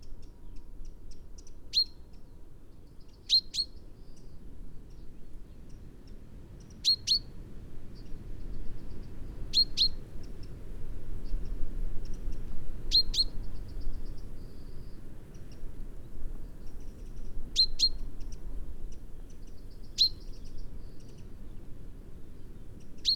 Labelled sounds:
Common Chaffinch (Fringilla coelebs)